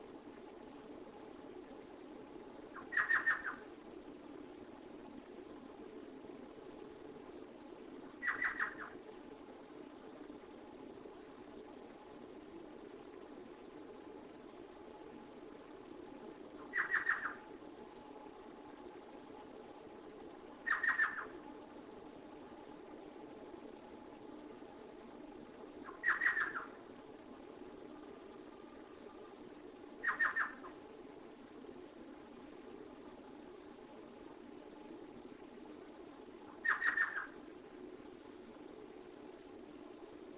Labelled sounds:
Elf Owl (Micrathene whitneyi)
- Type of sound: call